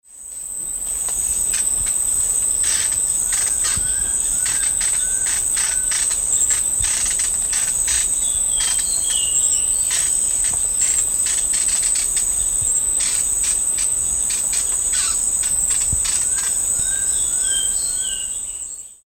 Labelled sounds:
Bay Wren (Cantorchilus nigricapillus)
- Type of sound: alarm call
- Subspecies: connectens
- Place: Esmeraldas: Majua, Río Cayapas, Ecuador
- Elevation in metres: 50